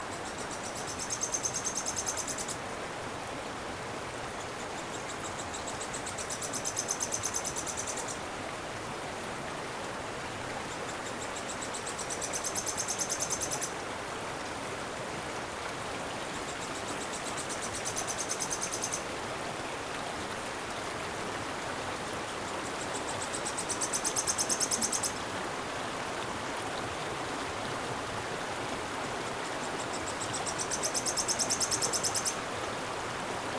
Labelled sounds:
Sharp-tailed Streamcreeper (Lochmias nematura)
- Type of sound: song
- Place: Reserva Biológica do Aguaí, Nova Veneza, Santa Catarina, Brazil
- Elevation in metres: 320
- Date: 2013-06-04 10:00
- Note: Riparian forest